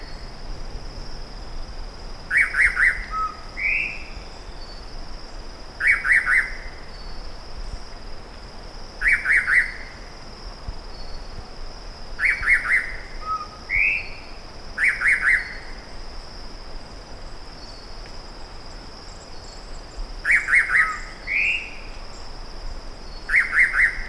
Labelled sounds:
Taiwan Scimitar Babbler (Pomatorhinus musicus)
- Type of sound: song
- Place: Wulai District, New Taipei City, Taiwan
- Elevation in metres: 400
- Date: 2015-11-12 08:00